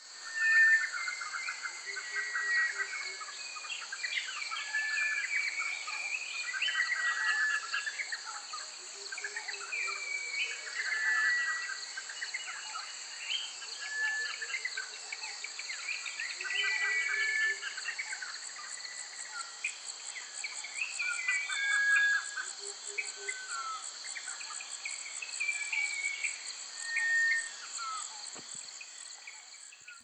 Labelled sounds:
Brown Illadopsis (Illadopsis fulvescens)
- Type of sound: song
- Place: Forêt de Boukitingo, Oussouye, Casamance, Senegal
- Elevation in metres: 30
- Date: 2019-07-04 07:00
- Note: Likely same birds as XC485189